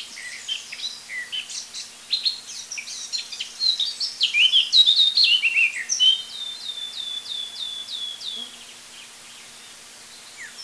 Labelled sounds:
Eurasian Blackcap (Sylvia atricapilla)
- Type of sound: song